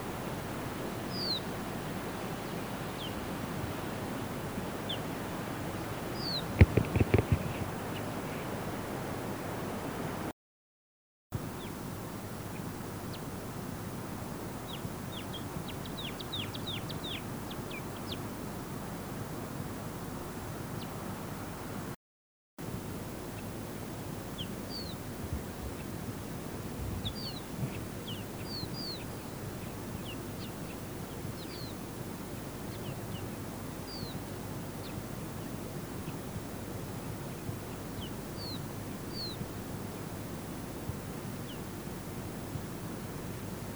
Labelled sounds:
Bolivian Blackbird (Oreopsar bolivianus)
- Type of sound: call